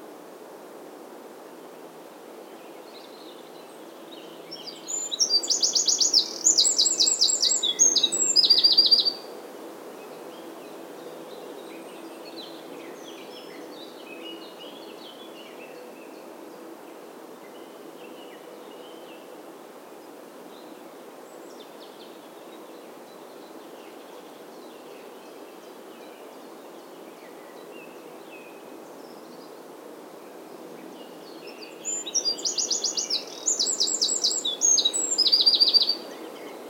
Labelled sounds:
Eurasian Wren (Troglodytes troglodytes)
- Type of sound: song